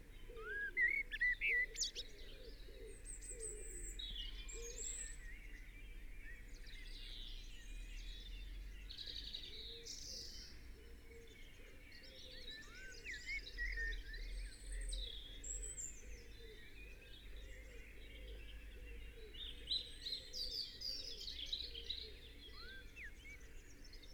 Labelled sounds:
Common Blackbird (Turdus merula)
- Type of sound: song